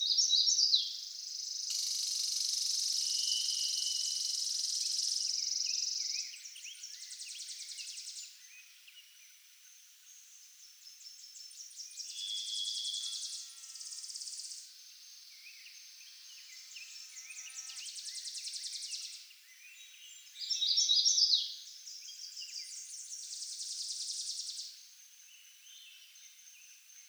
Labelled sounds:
Magnolia Warbler (Setophaga magnolia)
- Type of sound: song